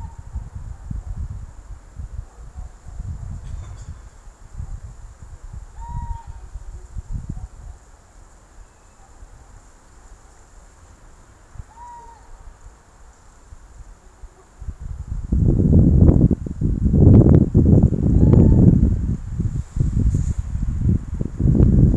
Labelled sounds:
Little Owl (Athene noctua)
- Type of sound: call